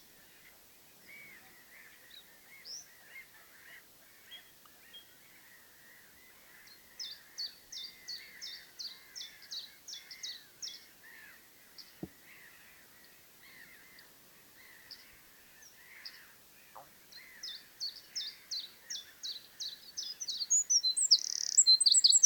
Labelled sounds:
Eurasian Wren (Troglodytes troglodytes)
- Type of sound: song